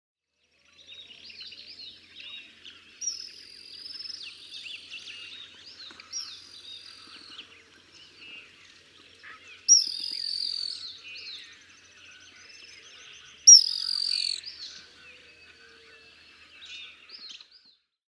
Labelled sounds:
Plain Inezia (Inezia inornata)
- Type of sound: call
- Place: North-east of Taco Pozo, Chaco, Argentina
- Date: 2013-10-22 16:00